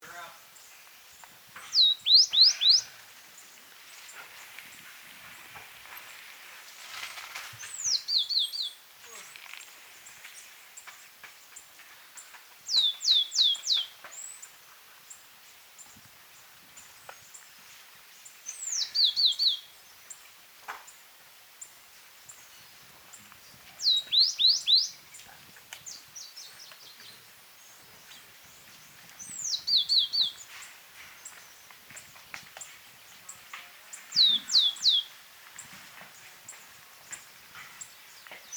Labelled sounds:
Rufous-collared Sparrow (Zonotrichia capensis)
- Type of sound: song
- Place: Los Robles La Paz, Cesar, Colombia
- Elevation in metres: 2700
- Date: 2019-10-26 05:30